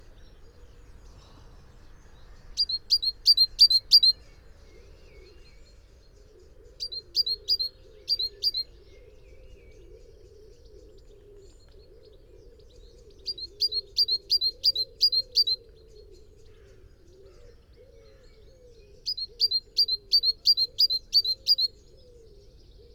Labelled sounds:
Great Tit (Parus major)
- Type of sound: call
- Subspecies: newtoni
- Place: Ryedale District, (near Helperthorpe), North Yorkshire, England, United Kingdom
- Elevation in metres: 80
- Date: 2019-03-18 05:06
- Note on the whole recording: Great tit call ... not filtered ... parabolic ... background noise ... lots of preening and wing stretching